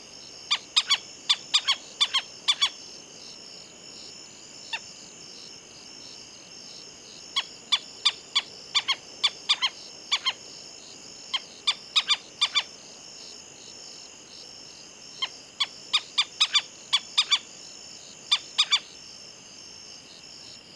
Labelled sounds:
Little Owl (Athene noctua)
- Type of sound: call